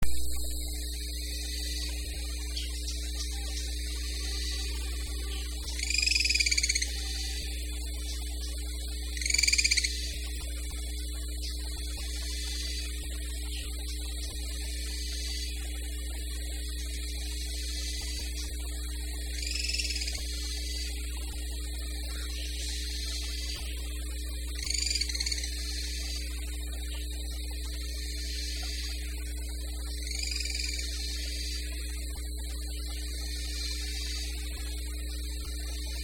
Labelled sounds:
Drab-breasted Bamboo Tyrant (Hemitriccus diops)
- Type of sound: song
- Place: Boa Nova, Wet Forest, state of Bahia, Brazil
- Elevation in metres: 900
- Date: 2009-03-27 10:36